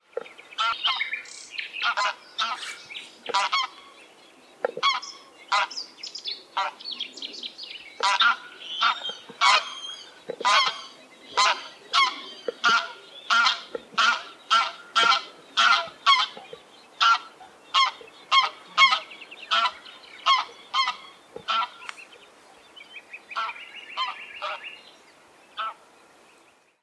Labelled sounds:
Greylag Goose (Anser anser)
- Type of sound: flight call
- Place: Arles, Bouches-du-Rhône, Provence-Alpes-Côte d'Azur, France
- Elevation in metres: 0
- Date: 2020-04-24 09:00